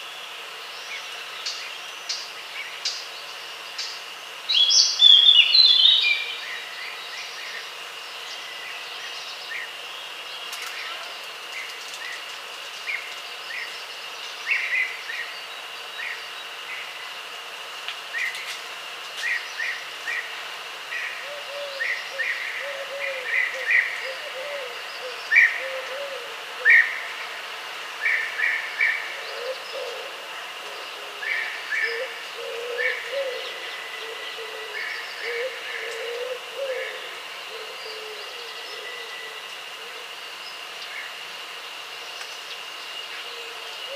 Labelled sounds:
European Bee-eater (Merops apiaster)
- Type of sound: call, flight call
- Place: Montpellier, Hérault, Occitanie, France
- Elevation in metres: 40
- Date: 2023-04-29 08:27